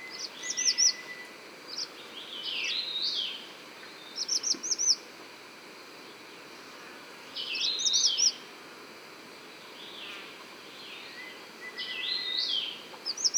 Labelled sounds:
Grey-chinned Minivet (Pericrocotus solaris)
- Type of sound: call